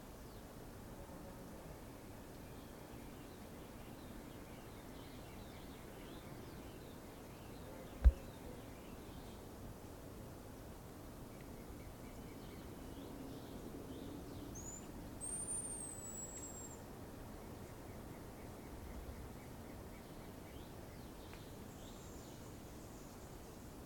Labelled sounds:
Barred Fruiteater (Pipreola arcuata)